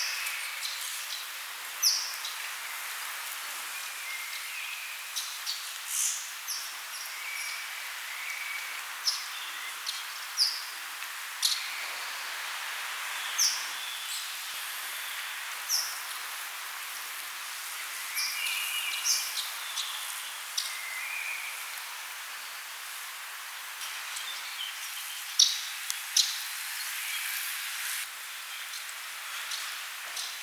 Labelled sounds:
Eurasian Crag Martin (Ptyonoprogne rupestris)
- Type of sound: call